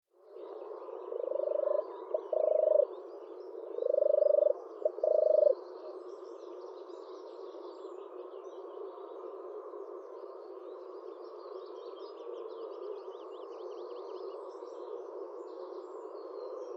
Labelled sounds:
European Turtle Dove (Streptopelia turtur)